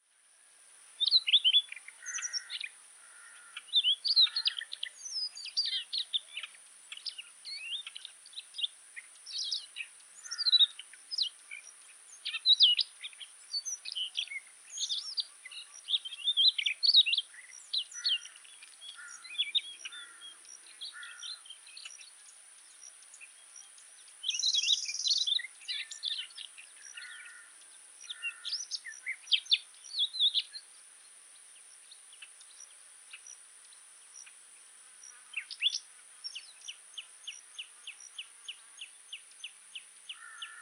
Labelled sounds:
Siberian Rubythroat (Calliope calliope)
- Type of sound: song
- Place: Hat Kanxa, Vientiane Prefecture, Laos
- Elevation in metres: 170
- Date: 2021-11-06 07:15